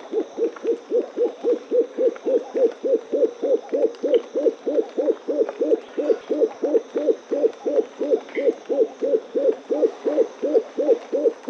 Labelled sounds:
Speckled Pigeon (Columba guinea)
- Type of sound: song